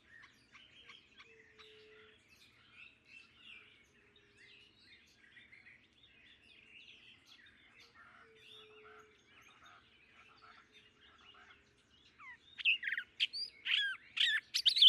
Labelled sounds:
Long-billed Thrasher (Toxostoma longirostre)
- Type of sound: song